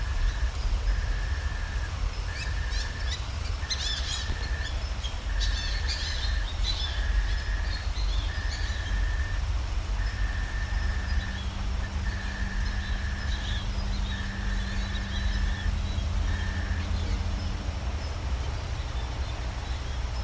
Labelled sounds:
Fulvous Whistling Duck (Dendrocygna bicolor)
- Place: Blumenau, Blumenau, Santa Catarina, Brazil
- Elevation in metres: 220
- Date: 2021-10-15 20:00
- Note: Em voo, aparentemente uma dupla. Primeiro som registrado em Blumenau/SC para a espécie